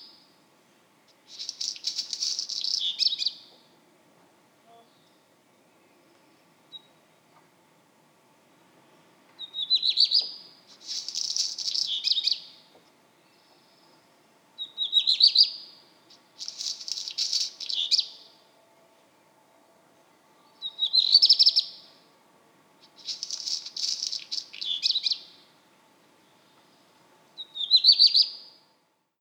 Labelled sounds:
Black Redstart (Phoenicurus ochruros)